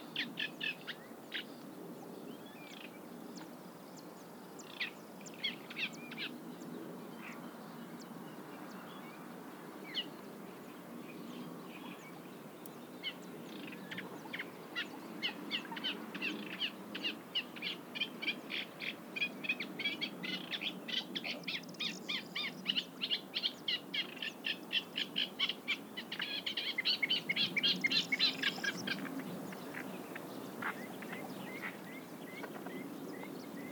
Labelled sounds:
Eurasian Reed Warbler (Acrocephalus scirpaceus)
- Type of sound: song